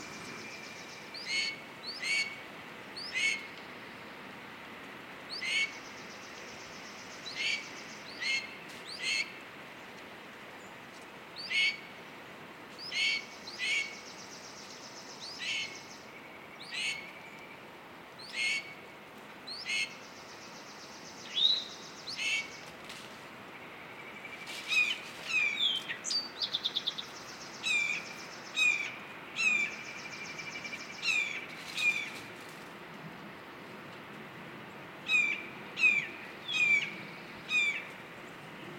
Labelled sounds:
Blue Jay (Cyanocitta cristata)
- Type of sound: call, imitation
- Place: Lancy Brook Wetlands Brookline / Mason, Hillsborough County, New Hampshire, United States
- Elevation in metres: 110
- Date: 2021-05-02 09:30
- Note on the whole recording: Mimicry: Blue Jay imitating a Red-shouldered Hawk